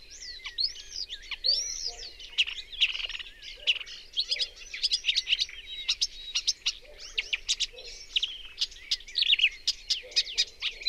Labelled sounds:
Marsh Warbler (Acrocephalus palustris)
- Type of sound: song